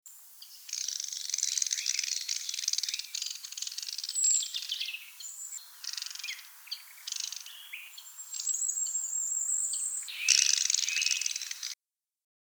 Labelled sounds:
Mistle Thrush (Turdus viscivorus)
- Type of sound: alarm call, call, flight call
- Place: Waldrand, Feldmark Nord, Hagenheim/Hofstetten, Landsberg am Lech, Oberbayern, Bayern, Germany
- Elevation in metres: 700
- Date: 2020-04-02 10:06